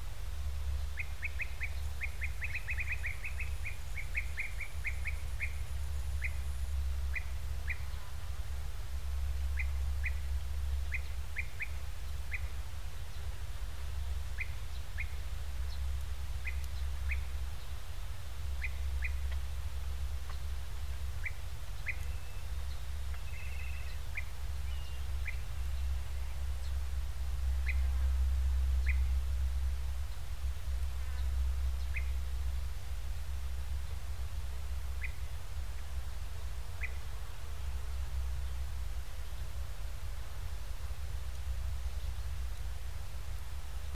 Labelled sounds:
European Bee-eater (Merops apiaster)
- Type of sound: flight call